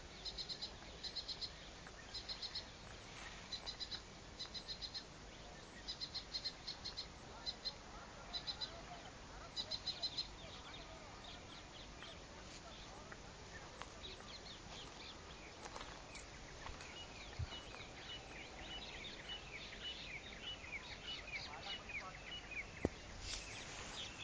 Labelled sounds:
Ashy Prinia (Prinia socialis)
- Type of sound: alarm call